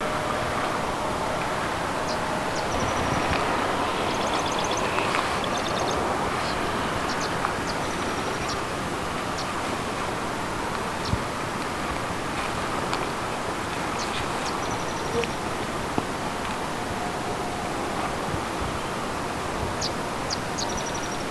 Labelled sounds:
Sedge Wren (Cistothorus stellaris)
- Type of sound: song
- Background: Sora (Porzana carolina)
- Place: Manitoba, Douglas marsh, Canada
- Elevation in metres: 370